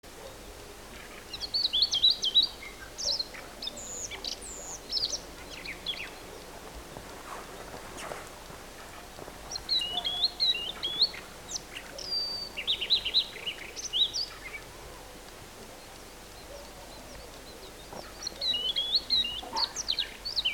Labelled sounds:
Siberian Rubythroat (Calliope calliope)
- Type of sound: song
- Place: Khonuu, Momskiy Natsional'nyy Ulus, Respublika Sakha (Yakutiya), Russian Federation
- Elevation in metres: 190
- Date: 2021-06-03 23:30
- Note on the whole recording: Unique imitator of many species of birds: Phylloscopus tristis (song), Anthus hodgsoni (call), Tringa nebularia, Acanthis flammea (song), Tringa glareola, Carpodacus erythrinus (call), Poecile cinctus (song), Bombycilla garrulus,Tringa ochropus